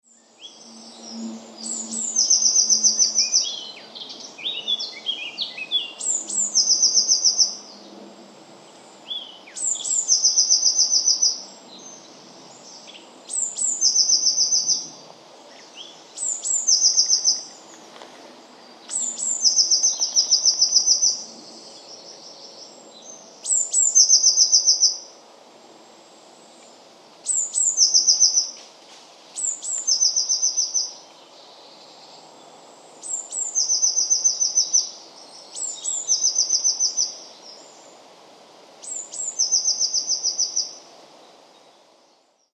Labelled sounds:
Eurasian Blue Tit (Cyanistes caeruleus)
- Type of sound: song
- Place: Veiga da Cruz, Brañas de Laíño, Dodro, A Coruña, Galicia, Spain
- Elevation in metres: 0
- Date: 2022-04-22 13:00